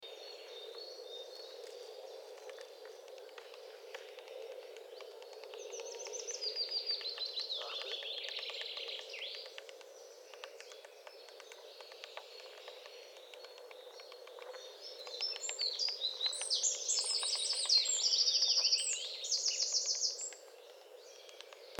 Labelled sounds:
Lesser Spotted Woodpecker (Dryobates minor)
- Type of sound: Foraging sounds of foraging female
- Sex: female
- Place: Dune reserve near Castricum, Noord-Holland, Netherlands
- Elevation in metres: 0
- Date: 2009-04-23 11:13
- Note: Bird seen foraging